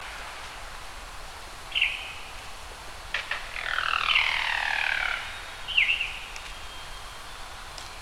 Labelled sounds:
Highland Guan (Penelopina nigra)
- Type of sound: wing rattle
- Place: Lagos de Montebello, Chiapas, Mexico
- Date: 2003-04-12 06:00
- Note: ID certainty 100%. (Archiv. tape 164 side B track 10 seq. B)